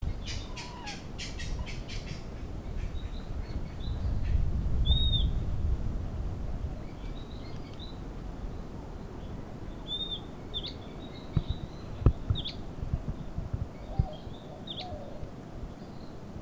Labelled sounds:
Puerto Rican Flycatcher (Myiarchus antillarum)
- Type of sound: call
- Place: Humacao Nature Reserve, Puerto Rico
- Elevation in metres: 0
- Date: 2012-04-01 13:00
- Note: In tree lining pond